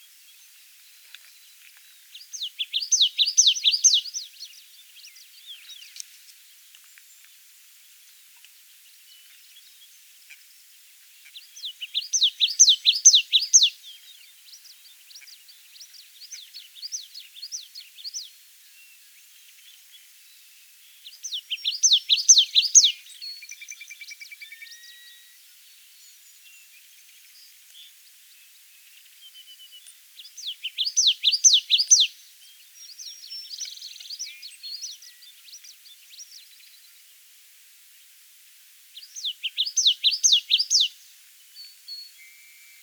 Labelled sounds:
Common Yellowthroat (Geothlypis trichas)
- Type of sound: song
- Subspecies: melanops
- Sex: male
- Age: adult
- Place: Tláhuac (near Ciudad de México), Ciudad de México, Mexico
- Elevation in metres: 2200
- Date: 2020-07-13 07:30